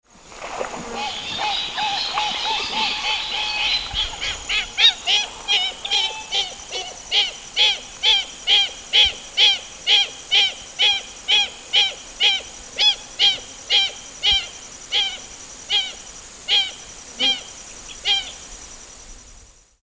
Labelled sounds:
Wattled Jacana (Jacana jacana)
- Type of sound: call
- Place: Acambuco, Tartagal, Salta, Argentina
- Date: 2005-09-30